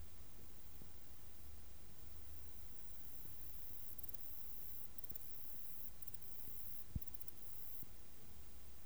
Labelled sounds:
Blackish Meadow Katydid (Conocephalus semivittatus)
- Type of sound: calling song
- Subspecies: semivittatus
- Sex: male
- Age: adult
- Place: New South Wales, Sydney, Australia
- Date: 1983-02-05 19:00
- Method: studio recording
- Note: Filename: cose8221_125.wav; light: position-detection lamp?; tape no.: R83-1; freisitzend, Mikroentfernung 8 cm; im Hintergrund CH4169 (Conocephalus albescens) singend (alternierend)